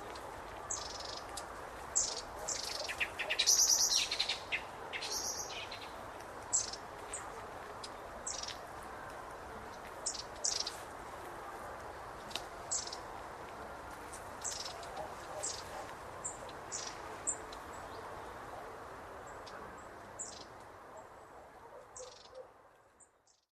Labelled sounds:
Long-tailed Tit (Aegithalos caudatus)